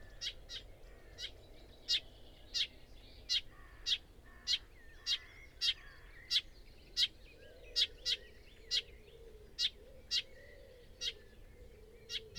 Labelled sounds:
Eurasian Tree Sparrow (Passer montanus)
- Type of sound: call, flight call
- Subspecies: montanus
- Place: Ryedale District, (near Helperthorpe), North Yorkshire, England, United Kingdom
- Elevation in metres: 80
- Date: 2021-05-28 05:36